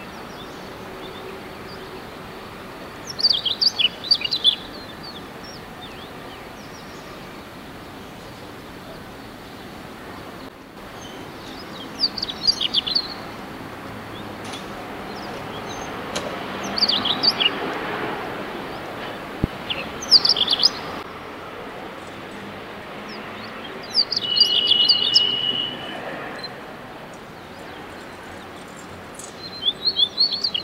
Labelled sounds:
Brown Rock Chat (Oenanthe fusca)
- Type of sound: song